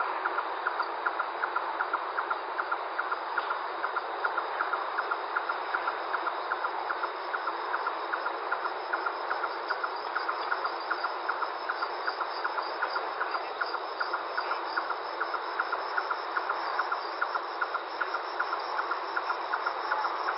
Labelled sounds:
Red-necked Nightjar (Caprimulgus ruficollis)
- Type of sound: song